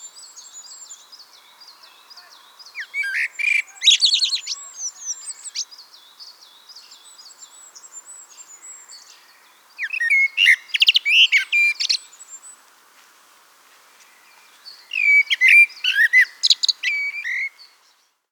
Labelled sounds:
Common Blackbird (Turdus merula)
- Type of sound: song